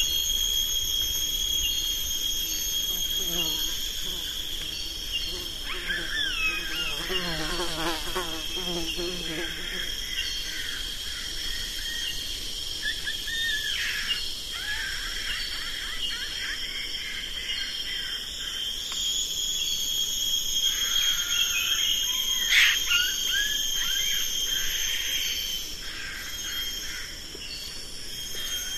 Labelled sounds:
Bornean Bristlehead (Pityriasis gymnocephala)
- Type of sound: call